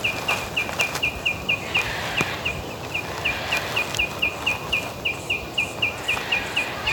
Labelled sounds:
White-throated Treecreeper (Cormobates leucophaea)
- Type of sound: call
- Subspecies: leucophaea
- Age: adult
- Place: Shailer Park, Logan City, Queensland, Australia
- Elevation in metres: 80
- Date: 2020-11-08 07:25
- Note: territorial call